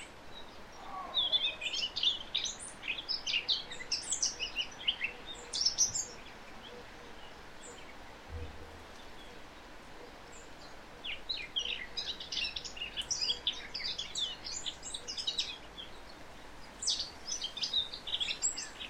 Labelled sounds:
Eurasian Blackcap (Sylvia atricapilla)
- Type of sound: subsong